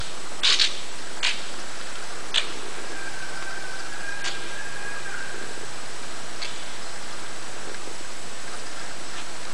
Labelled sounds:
Amazon Kingfisher (Chloroceryle amazona)
- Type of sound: flight call
- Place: Petrolândia, Santa Catarina, Brazil
- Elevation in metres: 460
- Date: 2010-03-26 13:33